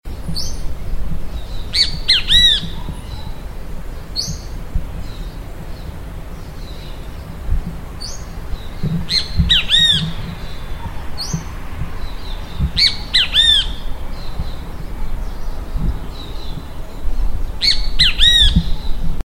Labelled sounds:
Great Kiskadee (Pitangus sulphuratus)
- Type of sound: song
- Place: Interlagos, São Paulo, Brazil
- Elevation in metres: 800
- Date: 2010-10-03 09:00